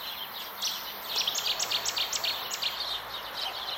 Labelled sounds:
Cetti's Warbler (Cettia cetti)
- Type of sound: song
- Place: Lefkada (near Nikiana), Ionian Islands, Decentralized Administration of Peloponnese, Western Greece and the Ionian, Greece
- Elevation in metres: 0
- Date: 2022-06-04 16:30